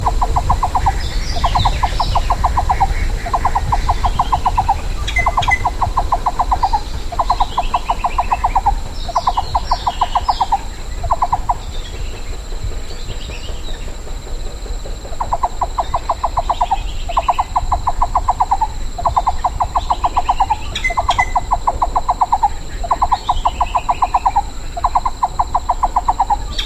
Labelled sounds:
Chinese Barbet (Psilopogon faber)
- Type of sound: song
- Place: Guangdong province, Nan Kun Shan, China
- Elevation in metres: 550
- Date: 2011-07-03